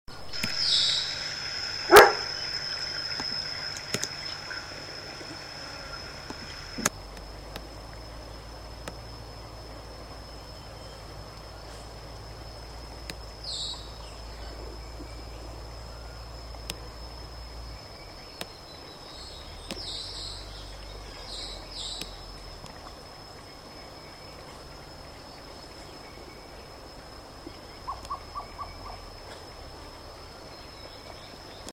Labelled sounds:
Senegal Parrot (Poicephalus senegalus)
- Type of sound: call, flight call
- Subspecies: versteri
- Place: Mole National Park, Ghana
- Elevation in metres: 460
- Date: 2014-04-02 09:30